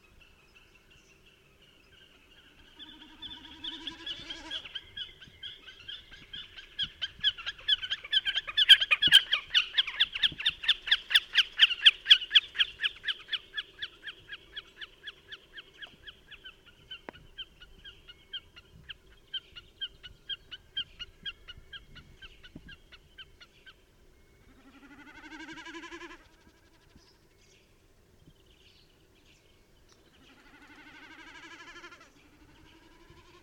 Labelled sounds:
Common Snipe (Gallinago gallinago)
- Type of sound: flight call, song
- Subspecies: faeroeensis
- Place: Southern Region, Iceland
- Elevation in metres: 100
- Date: 2017-06-29 05:30